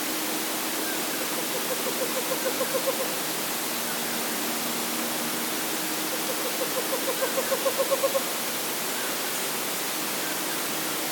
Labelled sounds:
Western Screech Owl (Megascops kennicottii)
- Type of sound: call